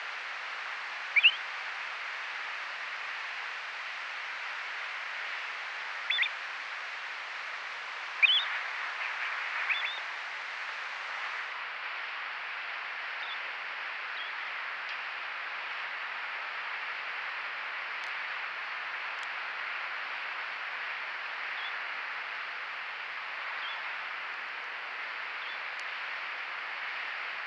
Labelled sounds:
American Golden Plover (Pluvialis dominica)
- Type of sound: flight call, nocturnal flight call
- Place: Cost ar Reun, Ouessant, Finistère, Bretagne, France
- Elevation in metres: 20
- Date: 2019-09-26 00:00